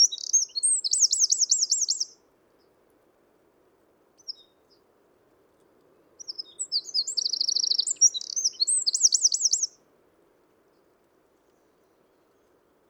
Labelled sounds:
Eurasian Wren (Troglodytes troglodytes)
- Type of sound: song